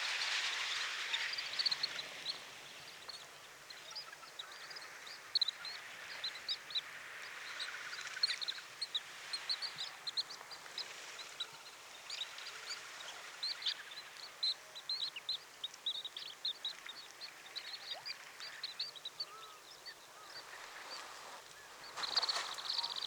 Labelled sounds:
Little Stint (Calidris minuta)
- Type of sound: flight call